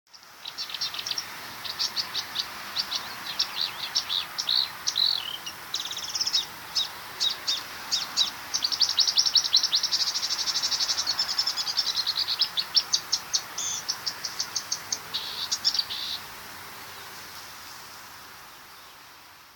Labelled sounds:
Marsh Warbler (Acrocephalus palustris)
- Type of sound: song
- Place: Tollsträsket, Kirkkonummi, Uusimaa, Finland
- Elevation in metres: 10
- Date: 2014-06-16 06:46